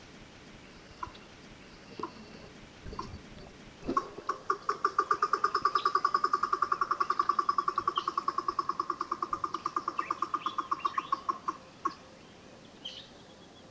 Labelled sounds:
Senegal Coucal (Centropus senegalensis)
- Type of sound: call
- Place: Coagri, Quinhámel, Biombo, Guinea-Bissau
- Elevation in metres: 10
- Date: 2020-02-20 08:00
- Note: Sound file heavily edited. High-pass filter, some amplification, some noise reduction and hand removed external strong clicks in the first 4s